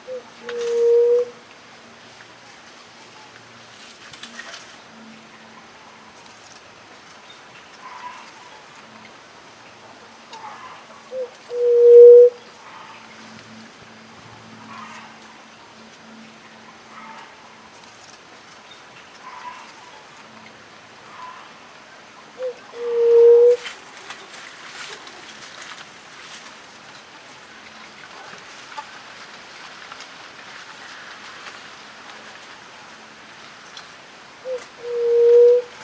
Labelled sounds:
White-tipped Dove (Leptotila verreauxi)
- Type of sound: song